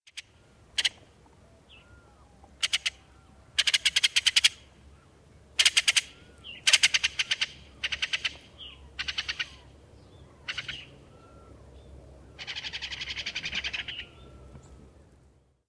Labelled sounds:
Ringed Kingfisher (Megaceryle torquata)
- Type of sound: flight call
- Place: Eldorado, Mato Grosso do Sul state, Brazil
- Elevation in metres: 340
- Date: 2012-07-18 07:43
- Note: Alarm calls, possibly